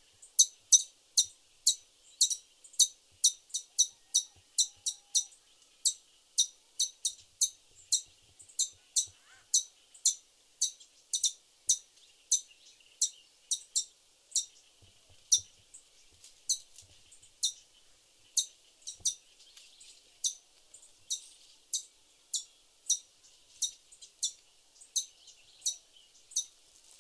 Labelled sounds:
Prevost's Ground Sparrow (Melozone biarcuata)
- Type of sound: call